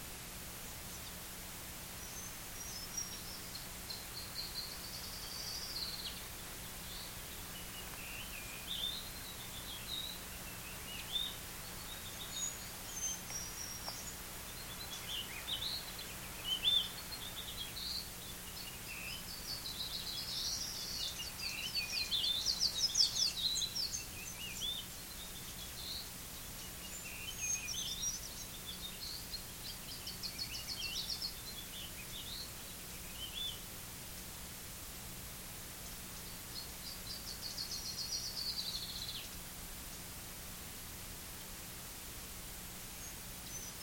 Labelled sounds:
Black-crested Warbler (Myiothlypis nigrocristata)
- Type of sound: song
- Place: Sonsón, Antioquia, Vereda San Francisco, Cerro de las Palomas, Páramo de Sonsón, Colombia
- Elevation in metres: 3000
- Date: 2010-01-05 07:10
- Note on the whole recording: Ref Tape OHM66A 16:10. Un individuo escuchado en interior de bosque. No observado. A 20 m del micrófono. Vocalización natural